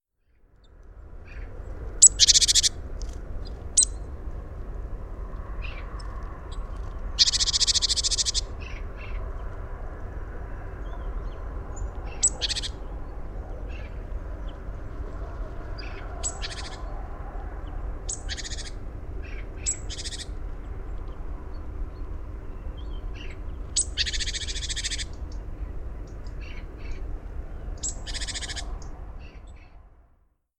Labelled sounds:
Great Tit (Parus major)
- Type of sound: alarm call, call
- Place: Estany d'Ivars-Vilasana, El Pla d'Urgell, Catalunya, Spain
- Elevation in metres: 240
- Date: 2020-01-18 9:28